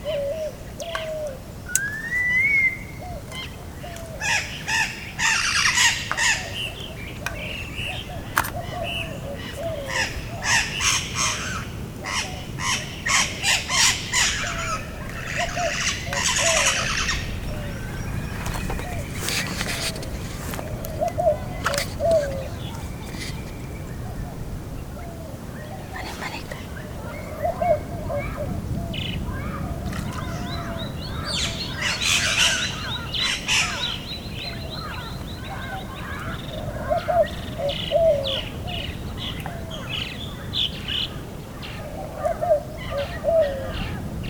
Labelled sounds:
White-fronted Amazon (Amazona albifrons)
- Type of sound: call